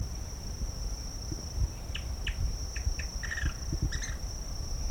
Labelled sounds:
Ruddy Tody-Flycatcher (Poecilotriccus russatus)
- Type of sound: song
- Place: Upper escalera, Bolivar, Venezuela
- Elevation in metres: 1000
- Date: 1993-11-15
- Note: ID certainty 100%. (Archiv. tape 32 side A track 11 seq. A)